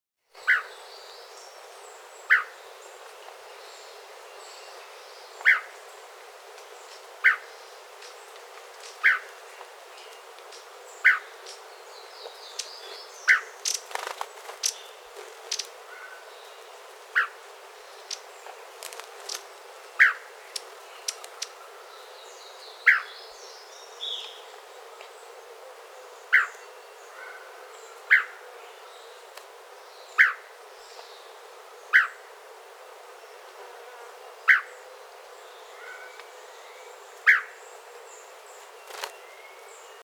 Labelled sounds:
Olivaceous Elaenia (Elaenia mesoleuca)
- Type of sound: call
- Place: Campos do Jordão, São Paulo, Brazil
- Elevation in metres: 1500
- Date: 2012-01-03 09:00